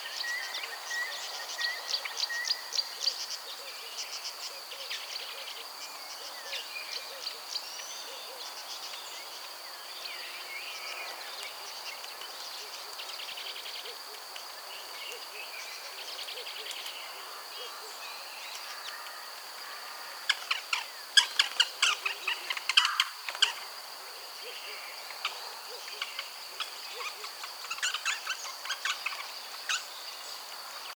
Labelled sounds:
Eastern Grey Woodpecker (Dendropicos spodocephalus)